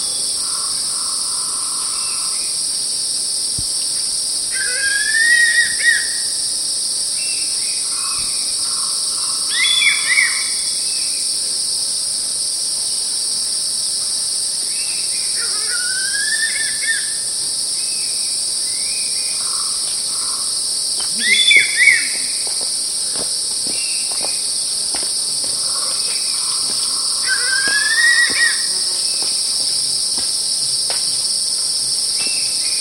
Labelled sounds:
Crested Serpent Eagle (Spilornis cheela)